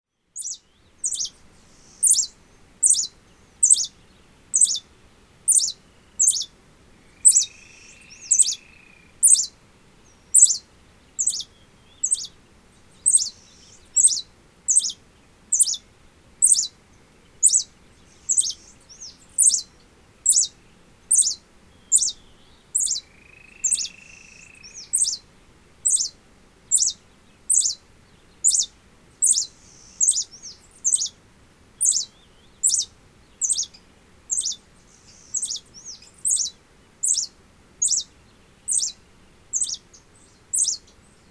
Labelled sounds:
Broad-tipped Hermit (Anopetia gounellei)
- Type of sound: song
- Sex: male
- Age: adult
- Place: 5km south of Palmeiras, BA, Brazil
- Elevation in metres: 800
- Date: 2020-08-21 06:30